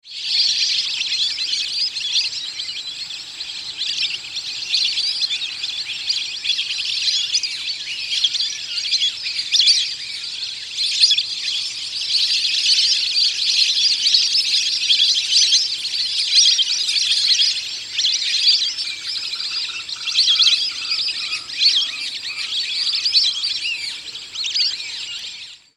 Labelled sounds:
Lesser Whistling Duck (Dendrocygna javanica)
- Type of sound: call
- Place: Debarawewa, Sri Lanka
- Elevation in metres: 20
- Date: 2014-04-01 17:20
- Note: natural vocalization; calls from a flock of about 50 birds flying over a large marshy lake